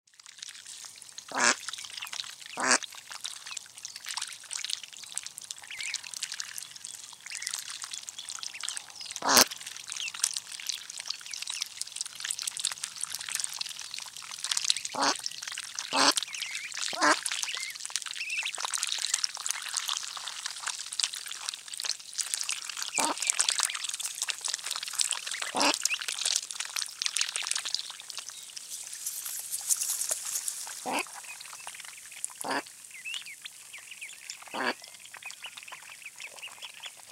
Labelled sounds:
Mallard (Anas platyrhynchos)
- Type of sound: call
- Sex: female
- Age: juvenile
- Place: Lümanda vald, Saaremaa, Estonia
- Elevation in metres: 0
- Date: 2017-06-03 22:14
- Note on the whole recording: Female with c 20 days old youngsters, foraging. Recorded from webcam Beaver (Kobras), Lümanda vald, Saaremaa, Estonia